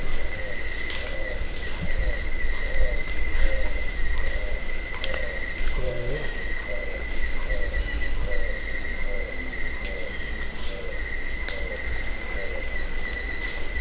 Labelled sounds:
Tawny-tufted Toucanet (Selenidera nattereri)
- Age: adult
- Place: Mitú, Vaupes, Colombia
- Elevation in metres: 170
- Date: 2024-01-25 15:30